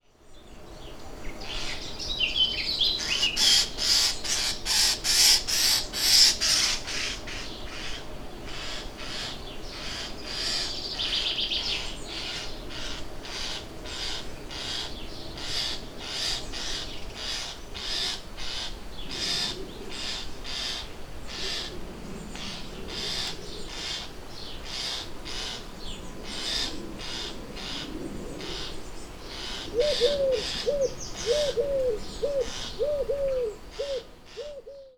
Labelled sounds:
Common Starling (Sturnus vulgaris)
- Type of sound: alarm call, call
- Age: adult
- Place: Arrondissement de Sarlat-la-Canéda (near Marcillac-Saint-Quentin), Dordogne, Nouvelle-Aquitaine, France
- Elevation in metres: 220
- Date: 2023-05-20 11:30
- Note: Close to a nest